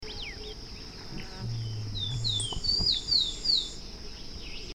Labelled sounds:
Greater Rhea (Rhea americana)
- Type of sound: call
- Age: adult
- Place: Barra do Quaraí, Rio Grande do Sul, Brazil
- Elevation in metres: 50
- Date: 2019-11-25 07:00